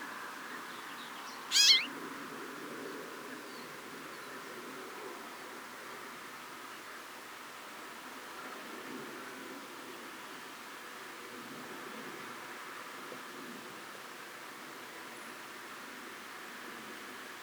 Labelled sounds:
Common Rosefinch (Carpodacus erythrinus)
- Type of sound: call